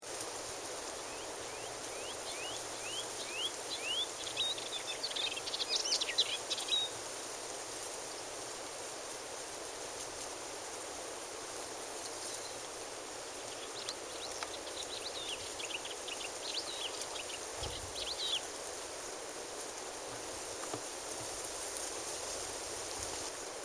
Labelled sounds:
Melodious Warbler (Hippolais polyglotta)
- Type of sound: song
- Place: La Teste-de-Buch, Gironde, Aquitaine, France
- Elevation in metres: 20
- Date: 2013-04-27 14:30